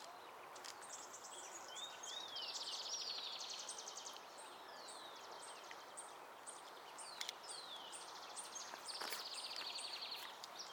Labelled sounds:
Sparkling Violetear (Colibri coruscans)
- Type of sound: call, song
- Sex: male
- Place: Cundinamarca, Bogotá D.C., Parque La Florida, Colombia
- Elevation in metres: 2600
- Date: 2016-05-04 07:30
- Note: Territorial male. Recording filtered